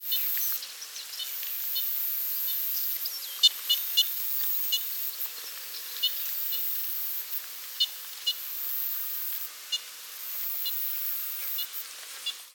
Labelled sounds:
Corsican Finch (Carduelis corsicana)
- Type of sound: flight call
- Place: Arrondissement de Calvi (near Palasca), Haute-Corse, Corse, France
- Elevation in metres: 60
- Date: 2021-06-22 11:00